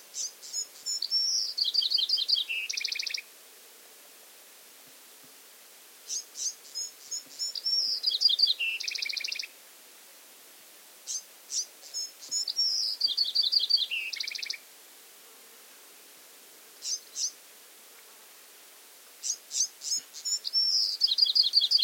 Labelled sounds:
Bewick's Wren (Thryomanes bewickii)